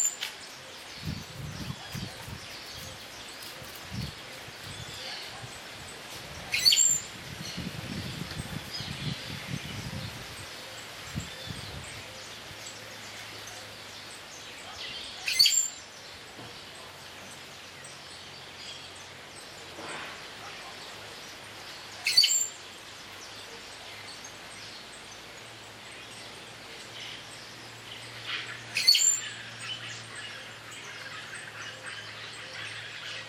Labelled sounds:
Screaming Cowbird (Molothrus rufoaxillaris)
- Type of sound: call